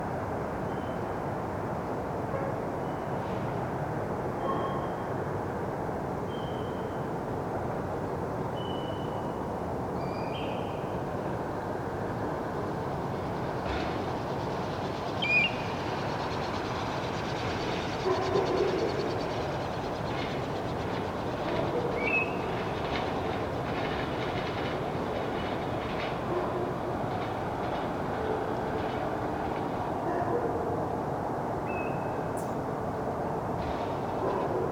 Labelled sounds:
European Golden Plover (Pluvialis apricaria)
- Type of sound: flight call, nocturnal flight call
- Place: Les Molières, Essonne, Île-de-France, France
- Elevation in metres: 170
- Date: 2021-12-15 20:00